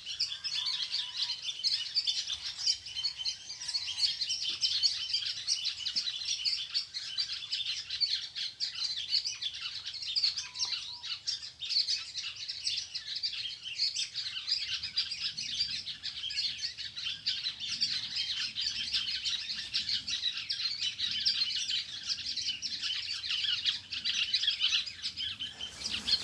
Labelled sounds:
Bar-breasted Honeyeater (Ramsayornis fasciatus)
- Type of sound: song